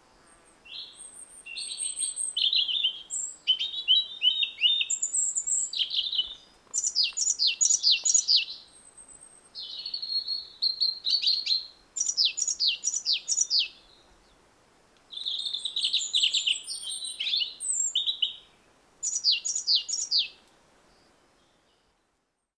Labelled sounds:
African Blue Tit (Cyanistes teneriffae)
- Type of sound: song